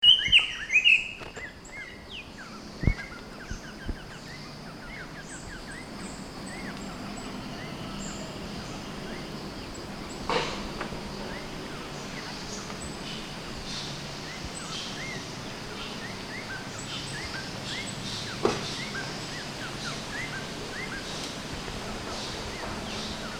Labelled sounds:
Balicassiao (Dicrurus balicassius)
- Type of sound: call
- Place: Tanay, Rizal, Calabarzon, Philippines
- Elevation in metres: 480
- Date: 2017-10-29 07:24